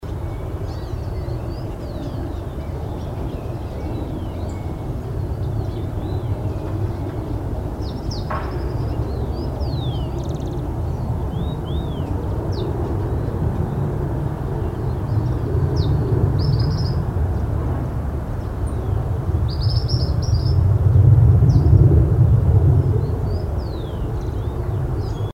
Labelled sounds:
Andean Siskin (Spinus spinescens)
- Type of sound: song
- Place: Humedal Jaboque, ciudad de Bogota, Colombia
- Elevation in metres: 2300
- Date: 2011-10-28 08:00